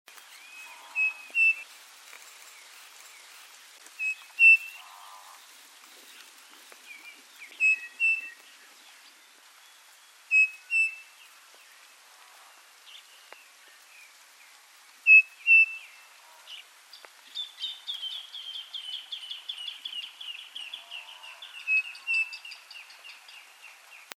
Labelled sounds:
Striped Cuckoo (Tapera naevia)
- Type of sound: song
- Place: Estancia El Cutal, Beni Dept, Bolivia
- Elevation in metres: 150
- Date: 2008-09-05 15:00
- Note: Natural short songs from a bird about 2m up in open campo